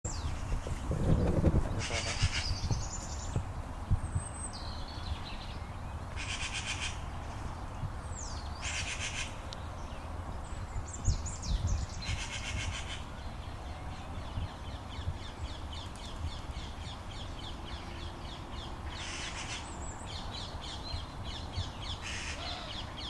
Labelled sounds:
Eurasian Magpie (Pica pica)
- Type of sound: call
- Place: parque del alamillo, sevilla, andalucía, Spain
- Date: 2014-11-10